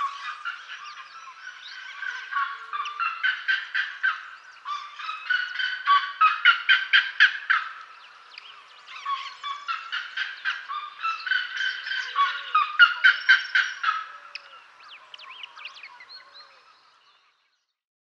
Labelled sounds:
Black-legged Seriema (Chunga burmeisteri)
- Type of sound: song